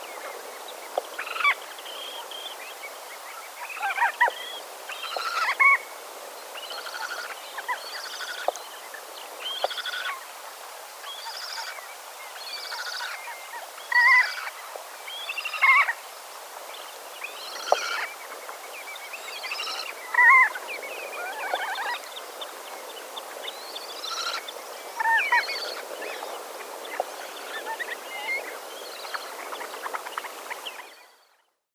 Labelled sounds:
Crab-plover (Dromas ardeola)
- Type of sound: call